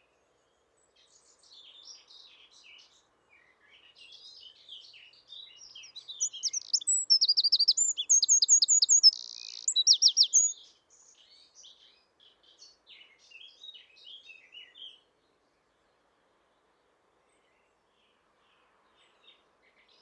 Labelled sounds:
Song Thrush (Turdus philomelos)